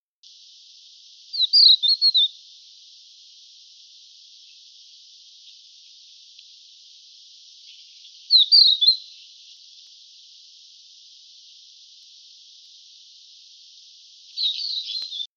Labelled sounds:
Crested Lark (Galerida cristata)
- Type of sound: call
- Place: La Palme, Aude, Languedoc-Roussillon, France
- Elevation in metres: 30
- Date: 2013-05-07 07:00
- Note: In the scrubland